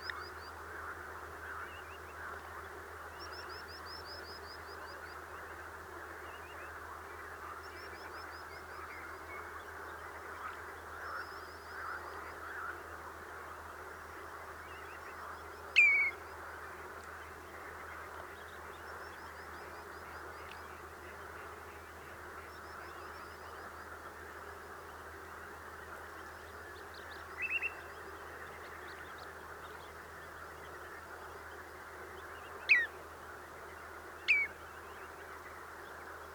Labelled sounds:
Common Redshank (Tringa totanus)
- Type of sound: call